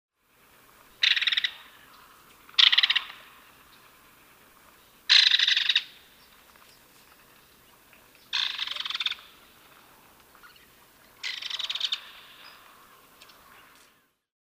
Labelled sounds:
Belted Kingfisher (Megaceryle alcyon)
- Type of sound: call
- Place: Peña Blanca Lake, Arizona, United States
- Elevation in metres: 1200
- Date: 2018-01-09 07:14